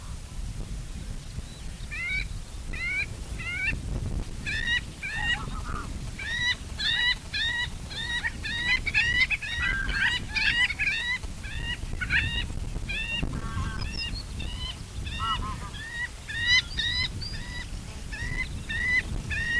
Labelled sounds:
Gull-billed Tern (Gelochelidon nilotica)
- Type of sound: call
- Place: Vogelhut (near Bloemendaal), Bloemendaal, Noord-Holland, Netherlands
- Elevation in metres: 0
- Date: 2009-06-07 10:25